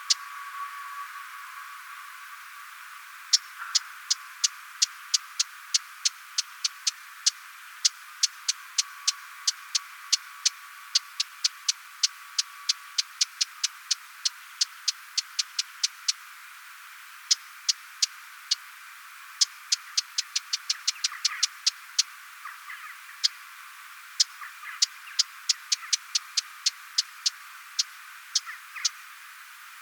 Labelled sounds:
Cyprus Warbler (Curruca melanothorax)
- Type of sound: call